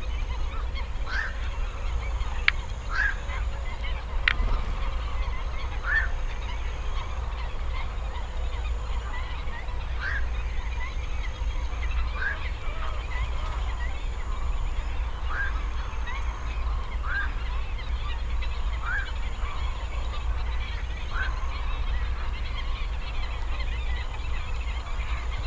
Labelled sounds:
Black-crowned Night Heron (Nycticorax nycticorax)
- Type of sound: flight call